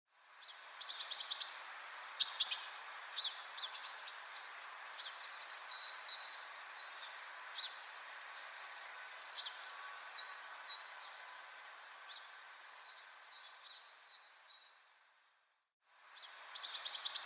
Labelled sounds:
Great Tit (Parus major)
- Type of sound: call
- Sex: male
- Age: adult
- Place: Brederolaan, Eindhoven, Noord-Brabant, Netherlands
- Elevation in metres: 20
- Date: 2023-01-18 10:12